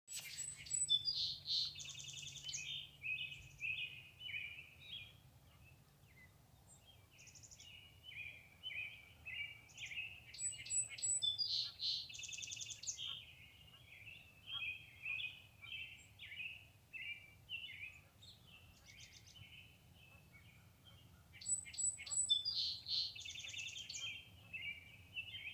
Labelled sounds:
Song Sparrow (Melospiza melodia)
- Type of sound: song
- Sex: male
- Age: adult
- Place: Selwyn (near Ennismore), Peterborough County, Ontario, Canada
- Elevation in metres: 260
- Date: 2020-04-06 08:30
- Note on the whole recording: Singing from top of cedar tree